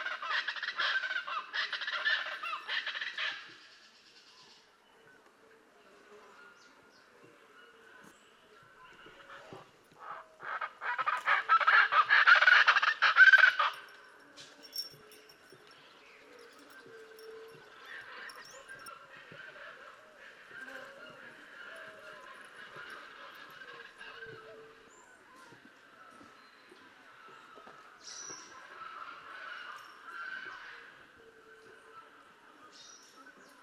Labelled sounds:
Rufous-bellied Chachalaca (Ortalis wagleri)